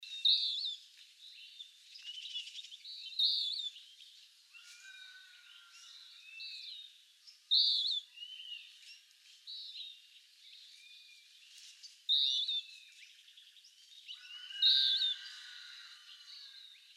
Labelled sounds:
Western Wood Pewee (Contopus sordidulus)
- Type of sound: call, dawn song
- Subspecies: veliei
- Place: Rancho Santa Barbara, Sonora, Mexico
- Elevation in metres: 1200
- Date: 2018-05-12 05:22
- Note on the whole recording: at least three individuals, dawn calling persistently and some dawn song; some high piping calls around 0:20 to 0:33